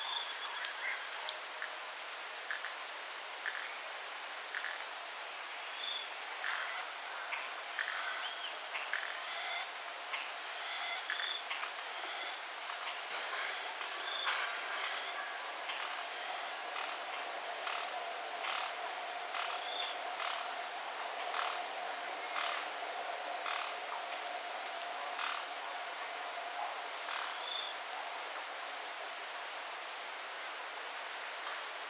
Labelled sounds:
Slaty-breasted Rail (Lewinia striata)
- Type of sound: call
- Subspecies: gularis
- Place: Bukit Gombak Park Community Garden (near Singapore), Singapore
- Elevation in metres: 40
- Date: 2023-10-22 19:00